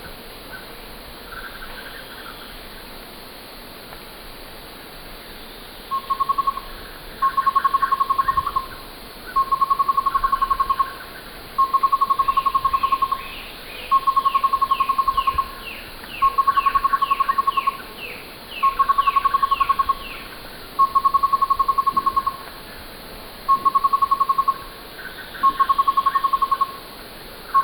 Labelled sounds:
Yellow-rumped Tinkerbird (Pogoniulus bilineatus)
- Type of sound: song